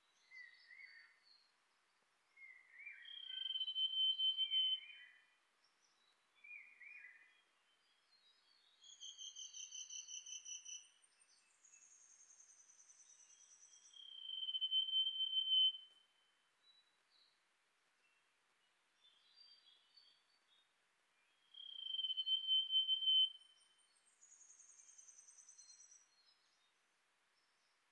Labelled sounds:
Black-headed Sibia (Heterophasia desgodinsi)
- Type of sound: song